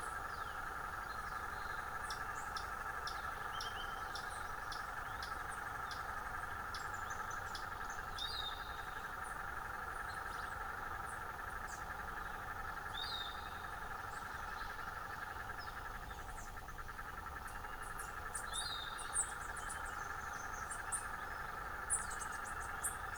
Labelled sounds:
Greater Ani (Crotophaga major)